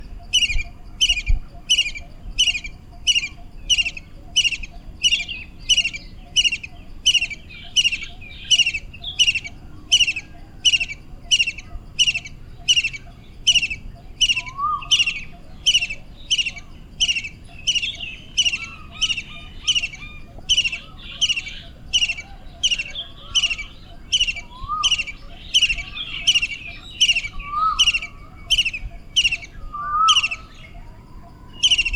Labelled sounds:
White-throated Kingfisher (Halcyon smyrnensis)
- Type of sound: call, subsong
- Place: Tambon Bang Phra, Amphoe Si Racha, Chang Wat Chon Buri, Thailand
- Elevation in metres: 60
- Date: 2021-01-09 09:30